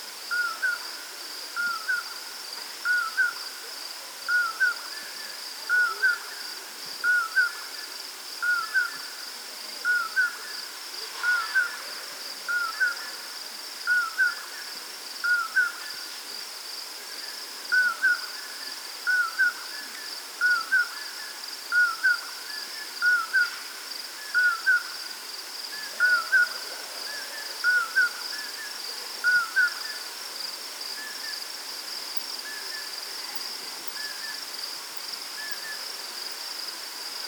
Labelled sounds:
Common Poorwill (Phalaenoptilus nuttallii)
- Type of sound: song